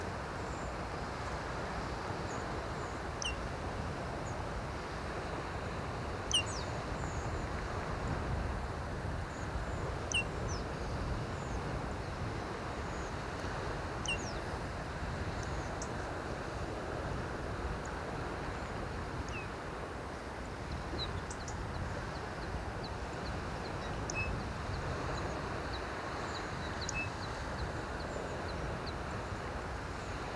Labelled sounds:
Eurasian Bullfinch (Pyrrhula pyrrhula)
- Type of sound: call
- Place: De Cocksdorp, Texel, Noord-Holland, Netherlands
- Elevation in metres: 0
- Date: 2015-10-17 10:30
- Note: somewhat disturbing sound from the surf og the Waddensea